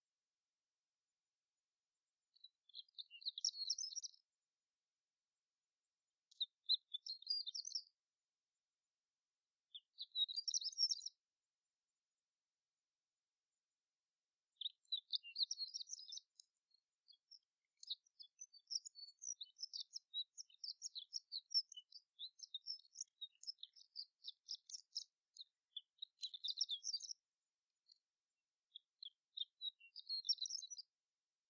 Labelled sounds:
Horned Lark (Eremophila alpestris)
- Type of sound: song